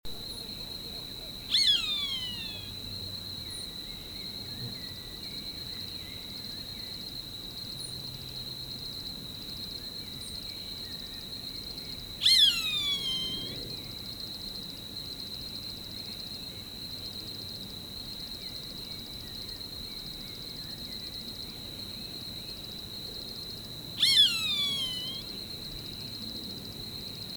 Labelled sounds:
Roadside Hawk (Rupornis magnirostris)
- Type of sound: song
- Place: Atibaia, São Paulo, Brazil
- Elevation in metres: 800
- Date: 2014-12-01 07:30